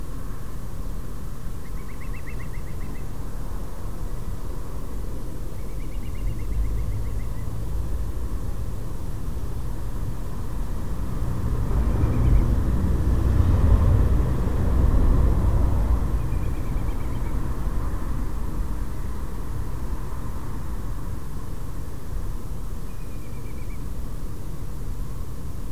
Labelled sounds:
Eurasian Whimbrel (Numenius phaeopus)
- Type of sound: flight call, nocturnal flight call
- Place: Great Britain (near Hunmanby), North Yorkshire, England, United Kingdom
- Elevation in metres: 60
- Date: 2021-05-16 22:13